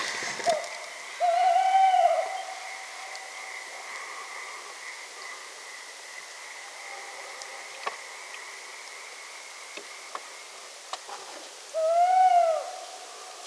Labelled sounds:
Tawny Owl (Strix aluco)
- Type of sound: call, song
- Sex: female, male
- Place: Sainte-Gemme, Indre, Centre-Val de Loire, France
- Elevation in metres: 100
- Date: 2021-04-15 23:00